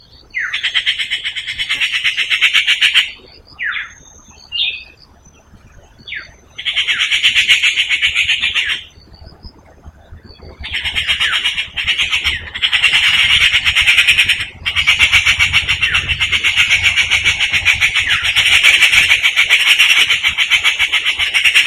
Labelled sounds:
Rufous Treepie (Dendrocitta vagabunda)
- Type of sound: call
- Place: Narendrapur, West Bengal, India
- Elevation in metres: 00
- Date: 2011-11-19 10:30
- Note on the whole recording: A number of birds were present and calling